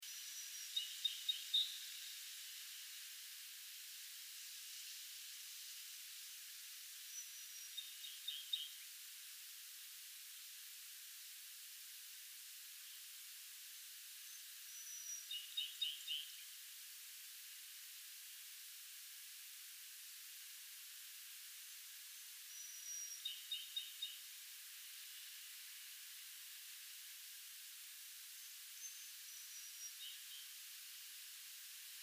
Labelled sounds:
Song Sparrow (Melospiza melodia)
- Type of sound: song
- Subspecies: rivularis
- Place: San Ignacio Oasis, Mulegé Municipality, Baja California Sur, Mexico
- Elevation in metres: 100
- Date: 2021-04-22 17:51